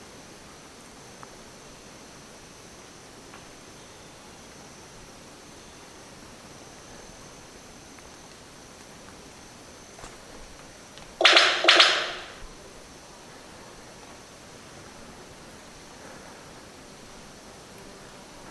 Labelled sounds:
Black Sicklebill (Epimachus fastosus)
- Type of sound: song